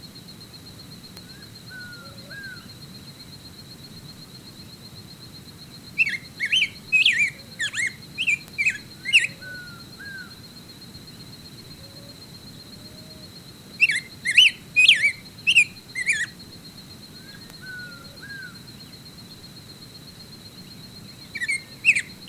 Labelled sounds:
Golden Grosbeak (Pheucticus chrysogaster)
- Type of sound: song